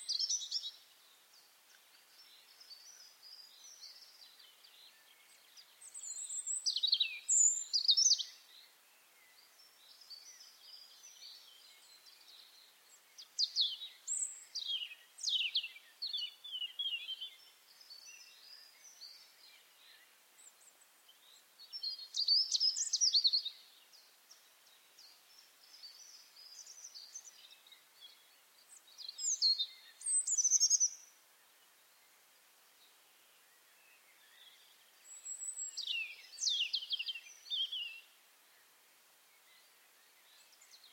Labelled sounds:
European Robin (Erithacus rubecula)
- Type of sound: song